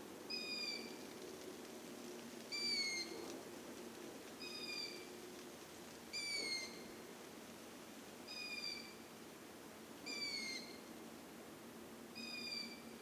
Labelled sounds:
Long-eared Owl (Asio otus)